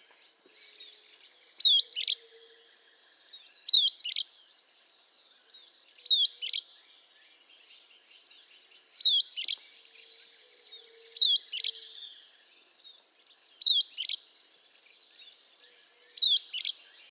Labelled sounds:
Sulphur-bellied Flycatcher (Myiodynastes luteiventris)
- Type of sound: dawn song